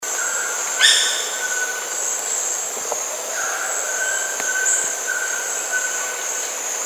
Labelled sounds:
Guianan Red Cotinga (Phoenicircus carnifex)
- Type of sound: call
- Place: Iwokrama Forest, Guyana
- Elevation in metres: 80
- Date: 2006-11-23 08:40